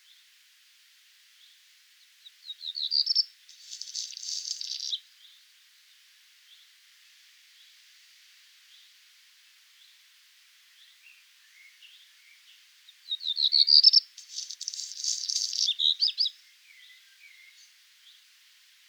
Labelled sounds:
Black Redstart (Phoenicurus ochruros)
- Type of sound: song